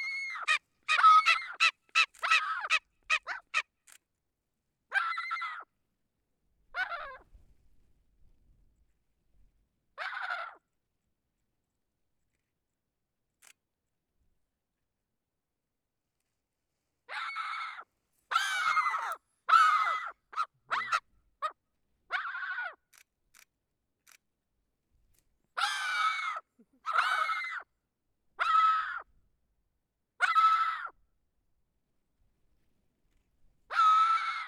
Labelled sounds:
Brown Skua (Stercorarius antarcticus)